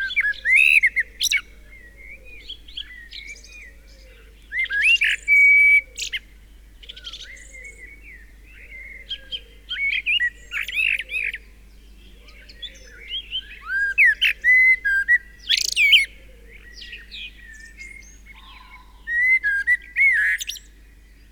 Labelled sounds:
Common Blackbird (Turdus merula)
- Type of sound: song